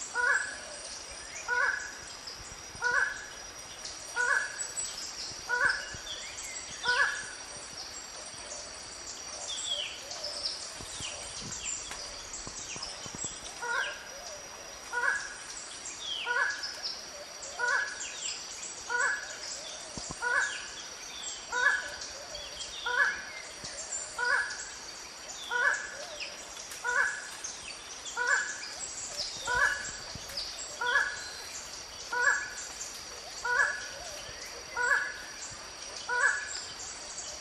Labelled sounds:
Highland Tinamou (Nothocercus bonapartei)
- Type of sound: song